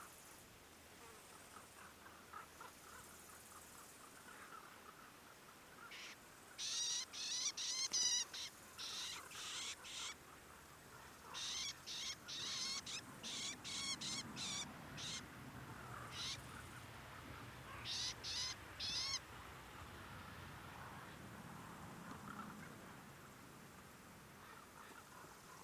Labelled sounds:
Red-backed Shrike (Lanius collurio)